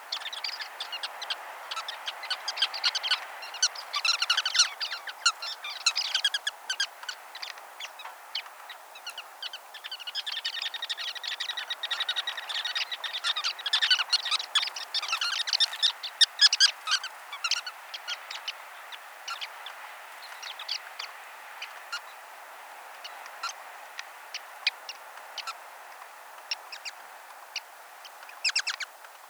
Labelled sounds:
Sociable Weaver (Philetairus socius)
- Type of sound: call